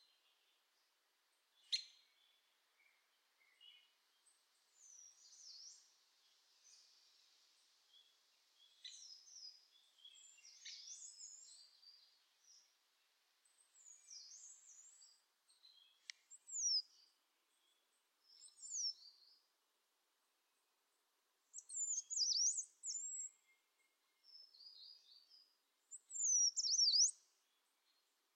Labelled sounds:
Yellow-browed Warbler (Phylloscopus inornatus)